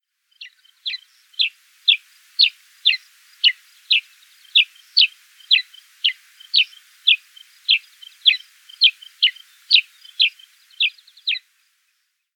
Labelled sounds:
Southern Grey-headed Sparrow (Passer diffusus)
- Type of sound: call
- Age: adult
- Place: City of Matlosana, Southern DC, North West, South Africa
- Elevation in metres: 1400
- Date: 2020-03-05 15:00
- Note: Calling from bush next to road